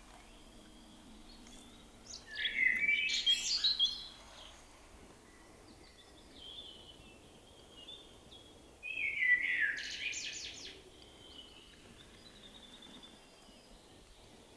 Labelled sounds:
Common Blackbird (Turdus merula)
- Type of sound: song